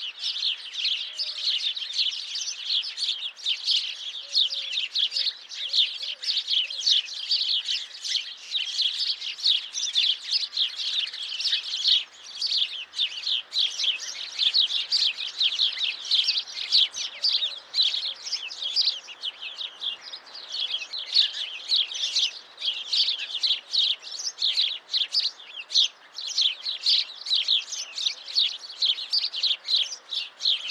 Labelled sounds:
Italian Sparrow (Passer italiae)